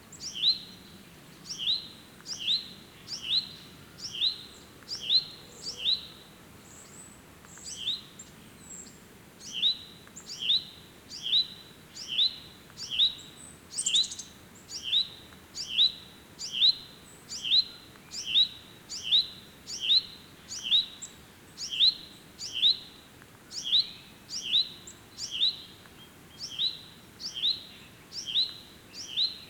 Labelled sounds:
Hutton's Vireo (Vireo huttoni)
- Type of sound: song